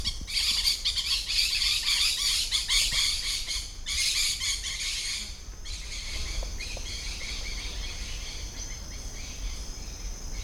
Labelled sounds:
Maroon-bellied Parakeet (Pyrrhura frontalis)
- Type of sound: flight call
- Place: PP Urugua-i, Misiones, Argentina
- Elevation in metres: 320
- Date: 2019-04-02 10:00